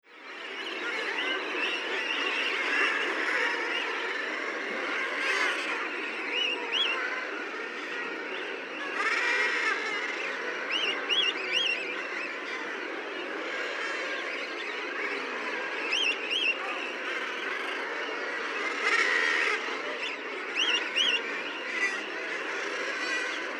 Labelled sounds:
Common Murre (Uria aalge)
- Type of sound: call
- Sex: female, male
- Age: juvenile
- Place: Stora Karlsö, Gotland, Sweden
- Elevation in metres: 30
- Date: 2018-07-05 21:52
- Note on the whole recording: Adult and juvenil bird on breeding clif. Higt pitch call is juvenil